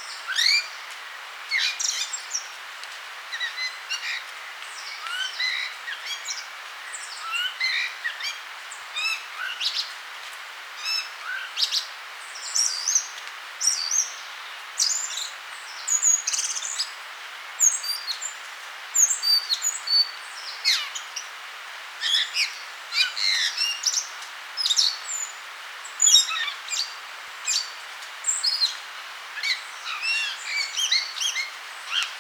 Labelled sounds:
Common Blackbird (Turdus merula)
- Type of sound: song
- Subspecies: cabrerae
- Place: Isla de la Gomera (near San Sebastián de La Gomera), Santa Cruz de Tenerife, Canarias, Spain
- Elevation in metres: 1200
- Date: 2015-02-22 17:00